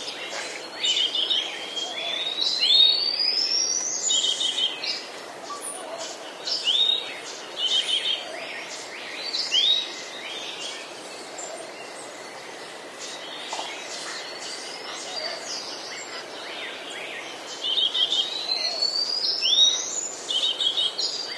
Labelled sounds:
Orange-bellied Euphonia (Euphonia xanthogaster)
- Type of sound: song